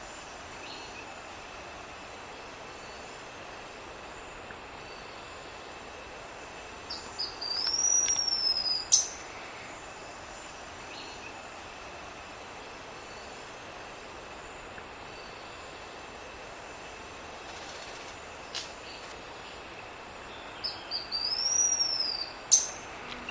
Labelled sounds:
Red-capped Manakin (Ceratopipra mentalis)
- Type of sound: song
- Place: The Lodge at Pico Bonito, El Pino, Atlantida, Honduras
- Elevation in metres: 120
- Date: 2015-04-01 13:30
- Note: Según la nomenclatura de la AOU el genero de la especie es Ceratopipra